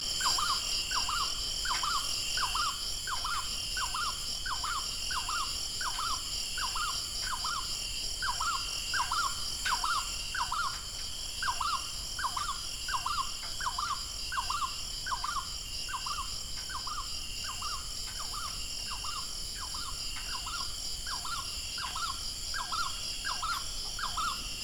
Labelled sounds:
Tawny-collared Nightjar (Antrostomus salvini)
- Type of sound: song
- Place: La Pesca area, Tamaulipas, Mexico
- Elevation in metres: 0
- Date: 2000-06-09 19:00
- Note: ID certainty 100%. (Archiv. tape 105 side B track 5 seq. C)